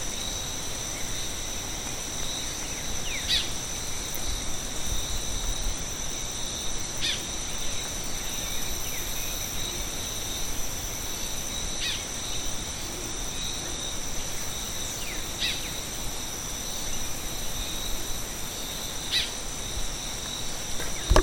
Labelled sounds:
Crimson-backed Tanager (Ramphocelus dimidiatus)
- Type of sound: call